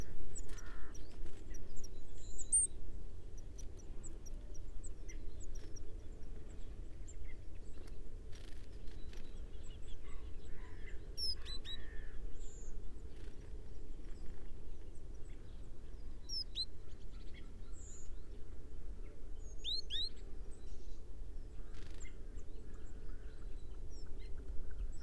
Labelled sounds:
Great Tit (Parus major)
- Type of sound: call
- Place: Ryedale District (near West Lutton), North Yorkshire, England, United Kingdom
- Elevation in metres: 100
- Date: 2016-12-27 08:16
- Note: Great tit calls ... not filtered ... parabolic